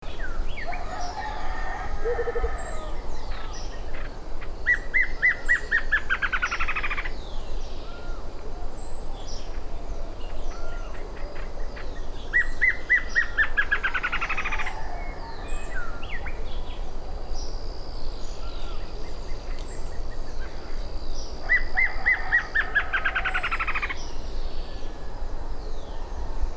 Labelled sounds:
Plain Antvireo (Dysithamnus mentalis)
- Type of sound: song
- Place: Distrito Metropolitano de Quito, Pichincha, Parroquia Nanegalito, Nueva Granada, Hacienda Los Yumbos, Ecuador
- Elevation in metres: 1600
- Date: 2020-08-15 06:00